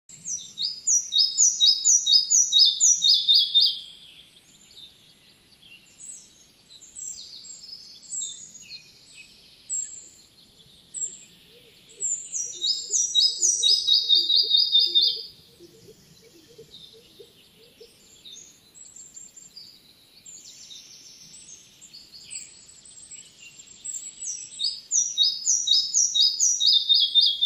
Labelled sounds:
Red-breasted Flycatcher (Ficedula parva)
- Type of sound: song
- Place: Oder-Spree (near Schlaubetal), Brandenburg, Germany
- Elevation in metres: 90
- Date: 2016-06-20 05:28